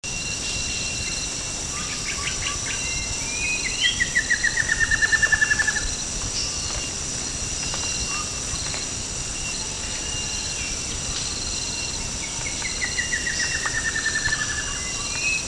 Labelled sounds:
Scarlet-rumped Trogon (Harpactes duvaucelii)
- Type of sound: song
- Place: Gomantong Caves, Kinabatangan, Sabah, Malaysia
- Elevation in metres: 30
- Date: 1982-12-12 09:30
- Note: One male in secondary forest along overgrown forest road